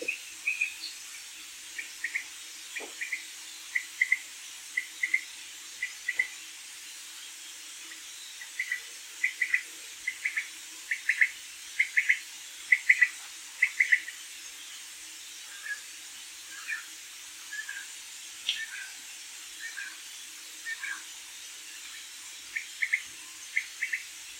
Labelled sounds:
Common Quail (Coturnix coturnix)
- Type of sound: duet, nocturnal flight call
- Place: Salento, Provincia di Brindisi, Puglia, Italy
- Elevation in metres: 110
- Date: 2021-05-02 00:30